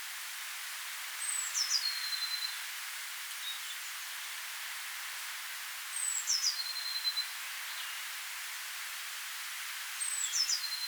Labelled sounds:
Eurasian Blue Tit (Cyanistes caeruleus)
- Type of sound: song